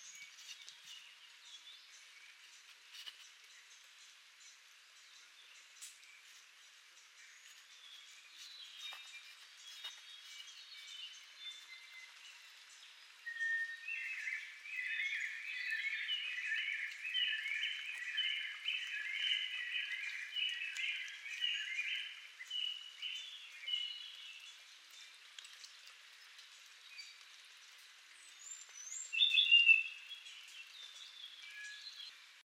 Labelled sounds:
White-breasted Wood Wren (Henicorhina leucosticta)
- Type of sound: song